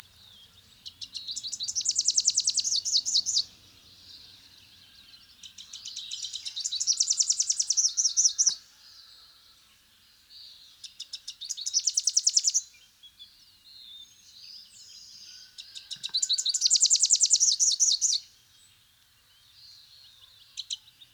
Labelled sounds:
Rufous-capped Warbler (Basileuterus rufifrons)
- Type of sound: song
- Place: San Pablo Etla, San Pablo Etla, Oaxaca, Mexico
- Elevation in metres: 1800
- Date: 2023-05-11 06:18